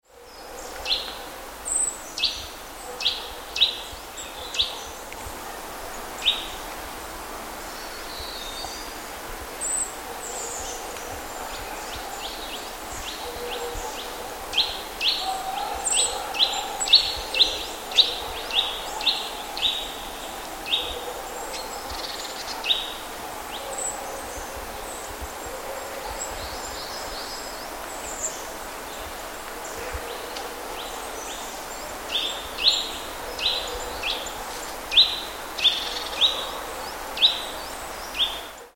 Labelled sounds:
Eurasian Nuthatch (Sitta europaea)
- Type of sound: call
- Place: A Telleira, Brión, A Coruña, Galicia, Spain
- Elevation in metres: 30
- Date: 2021-01-17 13:00